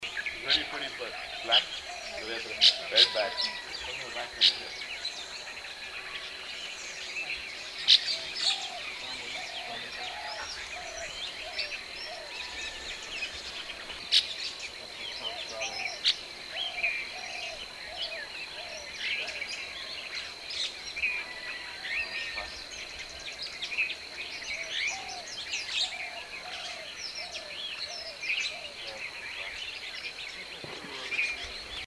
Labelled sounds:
Chestnut-tailed Starling (Sturnia malabarica)
- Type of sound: call
- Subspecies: malabarica
- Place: Tea plantation, Golaghat, Assam, India
- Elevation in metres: 80
- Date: 2012-11-25 15:00
- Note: Several birds in the scattered trees in the plantation, some human voices in this one